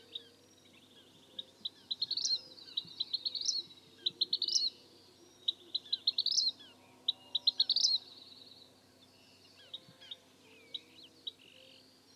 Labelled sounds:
Vermilion Flycatcher (Pyrocephalus obscurus)
- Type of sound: dawn song